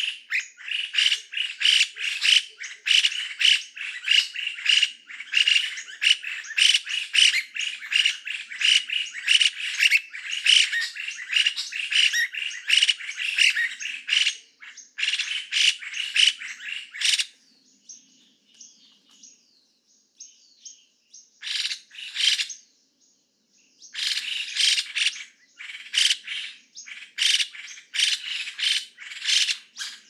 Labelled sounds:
Greater Necklaced Laughingthrush (Pterorhinus pectoralis)
- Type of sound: call